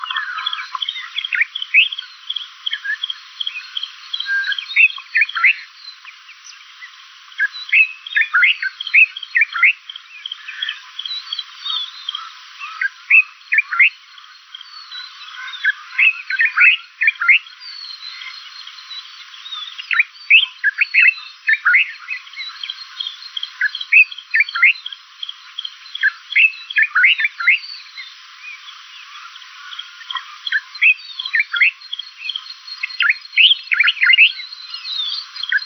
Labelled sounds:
African Red-eyed Bulbul (Pycnonotus nigricans)
- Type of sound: song
- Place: Klerksdorp, Southern DC, North West, South Africa
- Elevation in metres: 1400
- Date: 2019-02-05 05:30
- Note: Two birds calling from shrub